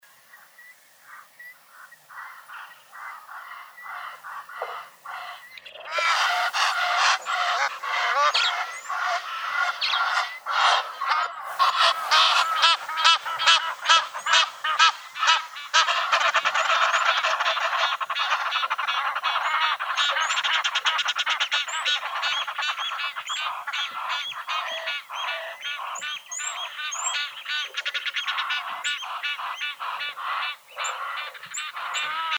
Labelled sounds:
Egyptian Goose (Alopochen aegyptiaca)
- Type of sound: Flight call
- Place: Ruaha National Park, Iringa, Tanzania
- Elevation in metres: 1000
- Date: 2011-11-01 05:58
- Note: Flock of seven birds arriving at the river in the morning